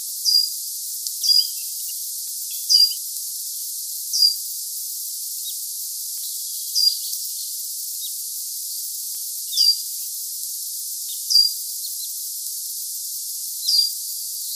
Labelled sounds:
Short-toed Treecreeper (Certhia brachydactyla)
- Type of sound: call
- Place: Labenne, Landes forest, Aquitaine, France
- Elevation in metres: 0
- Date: 2013-07-09 09:00
- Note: In border of the swamp. In the background of Sylvia atricapilla